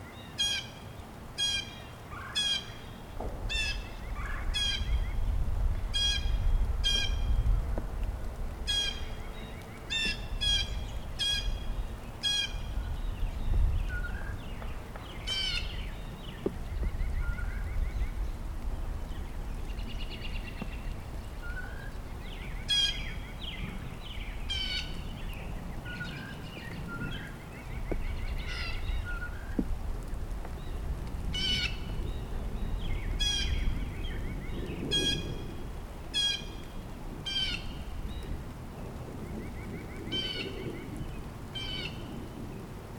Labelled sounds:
Blue Jay (Cyanocitta cristata)
- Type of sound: call